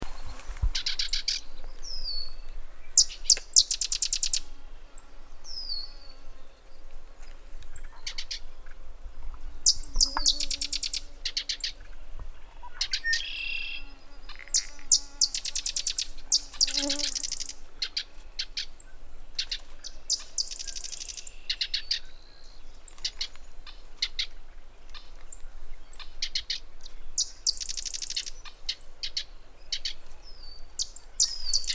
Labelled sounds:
Sedge Wren (Cistothorus stellaris)
- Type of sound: call, song
- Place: 3 km south of Fishing Lake, SK, Canada
- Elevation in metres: 540
- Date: 2013-07-01 20:46
- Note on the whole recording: 2 individuals; very good recording. Recorded on a Marantz PMD661